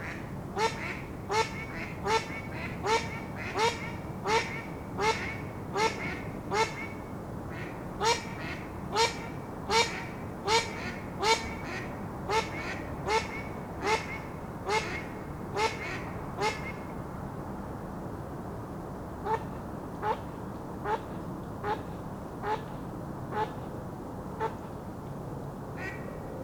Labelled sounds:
Mallard (Anas platyrhynchos)
- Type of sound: autumn call